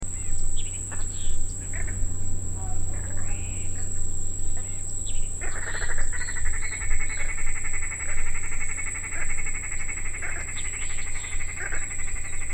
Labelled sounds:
Great Lizard Cuckoo (Coccyzus merlini)
- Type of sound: call, song
- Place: Andros, Bahamas
- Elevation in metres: 0
- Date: 2010-04-27
- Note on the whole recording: At least four birds calling